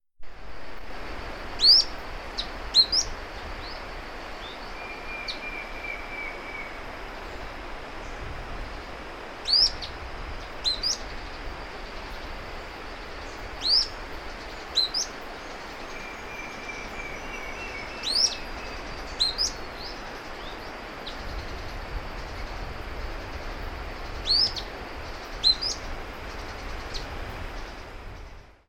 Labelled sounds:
Grey-bellied Spinetail (Synallaxis cinerascens)
- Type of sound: song
- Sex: male, uncertain
- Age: adult
- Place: RPPN Fazenda Renópolis, Santo Antônio do Pinhal, São Paulo, Brazil
- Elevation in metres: 1400
- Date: 2017-04-21 07:00